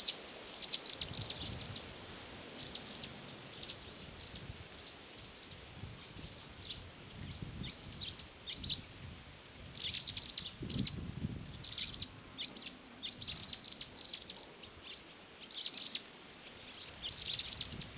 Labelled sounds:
Barn Swallow (Hirundo rustica)